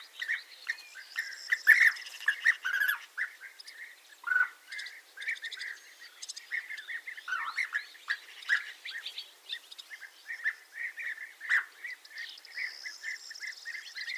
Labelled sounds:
European Bee-eater (Merops apiaster)